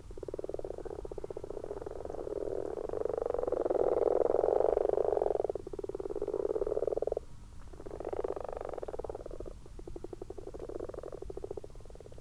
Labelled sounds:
Common Frog (Rana temporaria)
- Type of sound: advertisement call